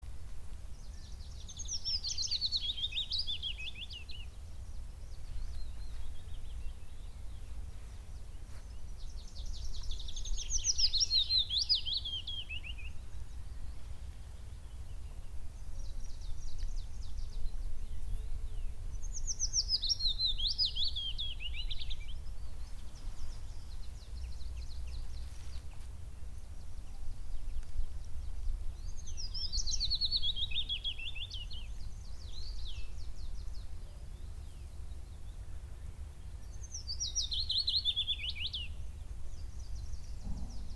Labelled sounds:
Willow Warbler (Phylloscopus trochilus)
- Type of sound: song
- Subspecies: acredula
- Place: Viktoriya, gorod Cheboksary, Chuvashia, Russian Federation
- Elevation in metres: 120
- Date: 2019-05-15 10:30